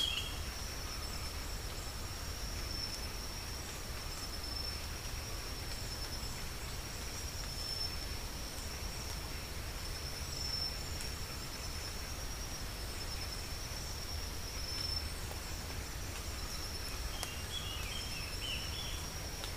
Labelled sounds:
Willis's Antbird (Cercomacroides laeta)
- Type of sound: song